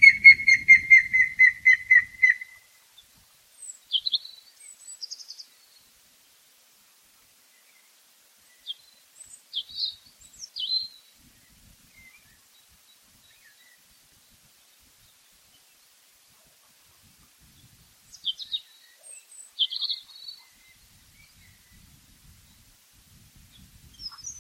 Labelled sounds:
Grey-headed Woodpecker (Picus canus)
- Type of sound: call